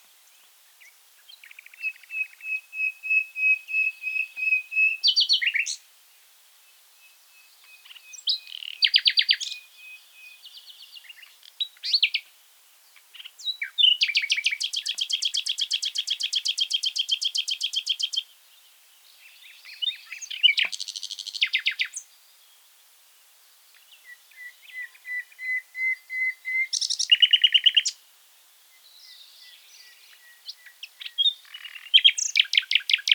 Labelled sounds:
Common Nightingale (Luscinia megarhynchos)
- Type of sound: song